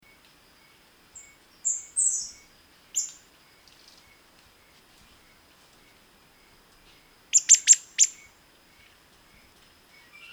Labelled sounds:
Roraiman Flycatcher (Myiophobus roraimae)
- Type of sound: call, song
- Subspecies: rufipennis
- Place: Tepui Trail, Cabañas Yankuam, Zamora-Chinchipe, Ecuador
- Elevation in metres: 1800
- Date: 2013-01-29 17:15
- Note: natural vocalizations; song (very off-focus) from one of the trio in XC12080, and then on-focus calls from another of the trio